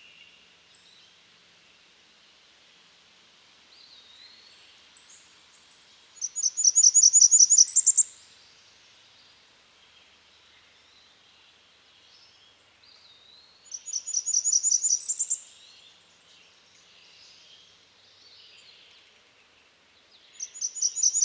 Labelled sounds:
Blackburnian Warbler (Setophaga fusca)
- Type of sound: song